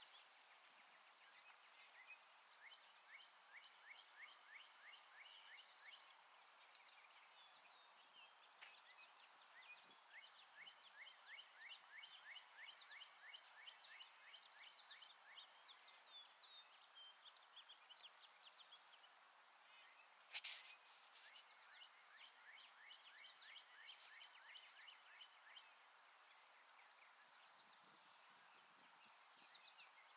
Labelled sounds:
Chipping Sparrow (Spizella passerina)
- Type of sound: song
- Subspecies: passerina
- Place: Dover, Kent County, Delaware, United States
- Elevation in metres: 10
- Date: 2016-03-26 12:00
- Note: Filtered some wind noise. Bird singing in tree. Another CHSP responded. This particular call sounded odd, so I thought it might be a pine warbler. Got good looks to confirm CHSP ID